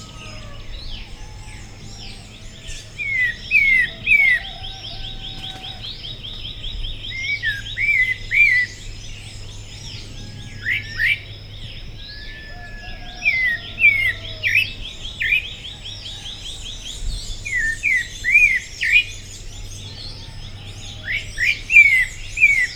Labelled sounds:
Pale-breasted Thrush (Turdus leucomelas)
- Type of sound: song